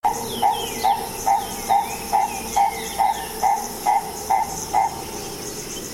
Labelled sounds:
Purple-crested Turaco (Gallirex porphyreolophus)
- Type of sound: call
- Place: Makhado, Far North, Limpopo, South Africa
- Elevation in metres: 1300
- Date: 2015-12-13 10:00
- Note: Recorded in a forest in the morning on a very hot summer's day